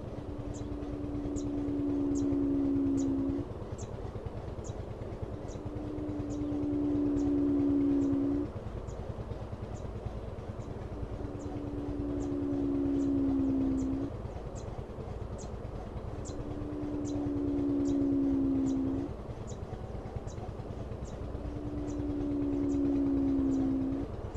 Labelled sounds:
Common Buttonquail (Turnix sylvaticus)
- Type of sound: song